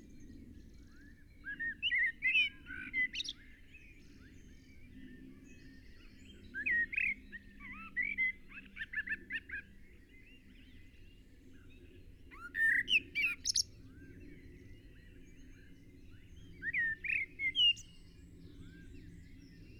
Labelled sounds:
Common Blackbird (Turdus merula)
- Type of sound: song